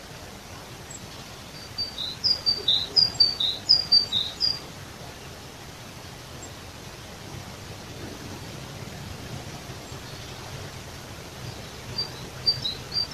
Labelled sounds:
Great Tit (Parus major)
- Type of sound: song